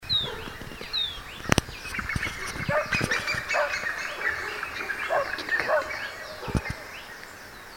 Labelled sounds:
Band-tailed Guan (Penelope argyrotis)
- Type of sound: alarm call
- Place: Vereda Rusa, Miraflores, Boyacá, Colombia
- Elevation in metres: 1400
- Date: 2015-10-15 08:09